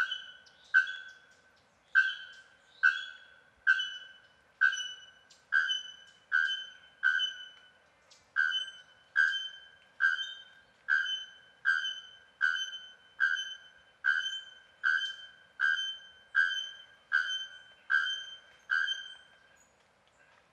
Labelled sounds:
Bare-throated Bellbird (Procnias nudicollis)
- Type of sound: song